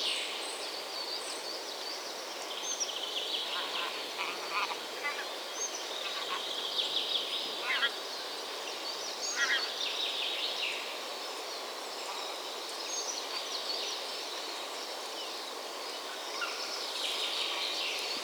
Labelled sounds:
Taiga Bean Goose (Anser fabalis)